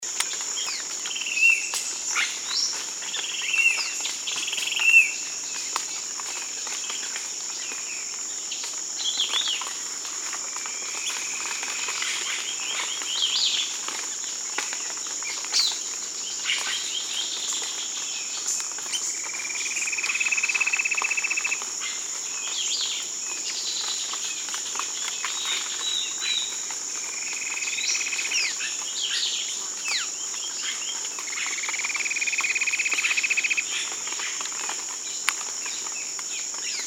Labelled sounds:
Spot-winged Antshrike (Pygiptila stellaris)
- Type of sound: song
- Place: Parque Nacional da Amazônia, Brazil
- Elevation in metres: 90
- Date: 2000-11-21 07:52
- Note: Tracoá trail - transitional forest beside igarapé - natural sounds of mixed flock